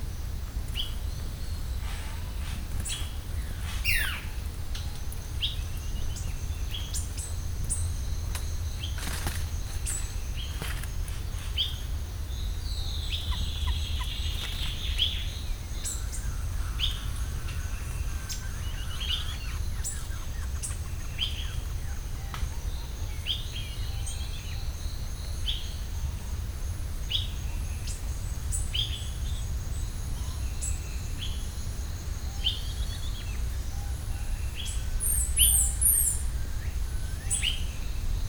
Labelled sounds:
Cocoa Woodcreeper (Xiphorhynchus susurrans)
- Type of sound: song